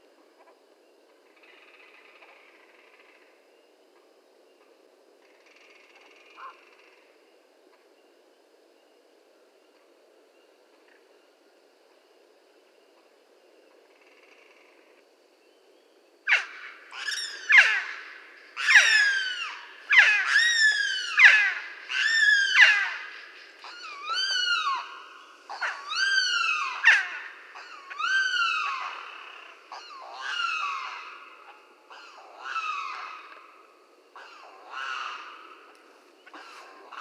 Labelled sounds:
Limpkin (Aramus guarauna)
- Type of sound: call